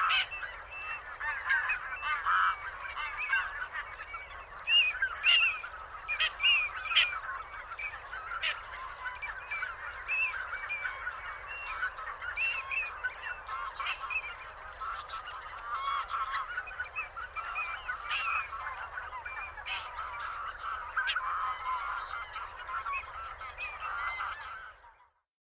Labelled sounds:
Eurasian Teal (Anas crecca)
- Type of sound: display calls